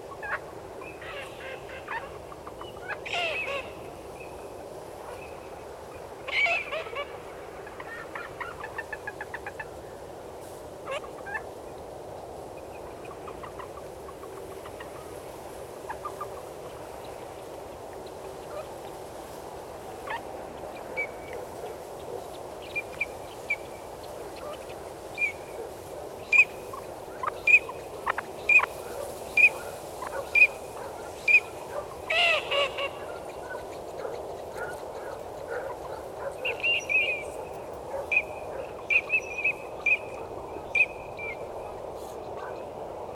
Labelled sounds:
Eurasian Teal (Anas crecca)